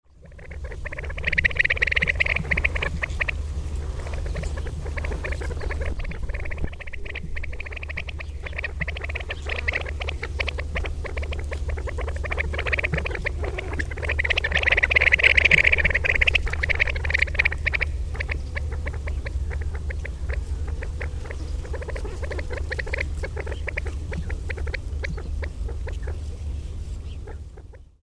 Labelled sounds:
Pied Avocet (Recurvirostra avosetta)
- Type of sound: call
- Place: Porto Tolle, Provincia di Rovigo, Veneto, Italy
- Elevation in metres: 0
- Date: 2017-03-17 12:18